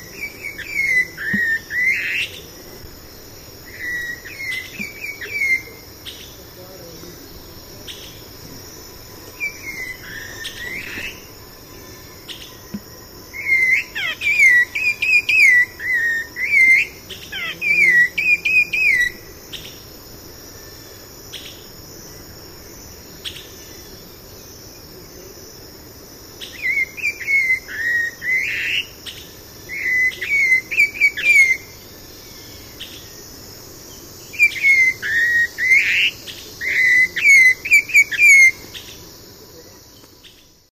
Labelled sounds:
Blue-bellied Parrot (Triclaria malachitacea)
- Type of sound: song